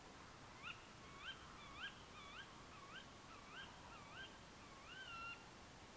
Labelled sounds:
Tawny Owl (Strix aluco)
- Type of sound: call
- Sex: female
- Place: Arrondissement de Moulins (near Dompierre-sur-Besbre), Allier, Auvergne-Rhône-Alpes, France
- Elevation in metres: 240
- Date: 2023-11-01 00:30